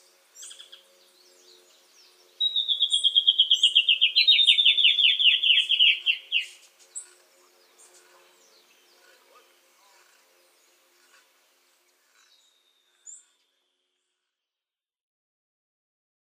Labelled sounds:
White-bellied Antbird (Myrmeciza longipes)
- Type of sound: song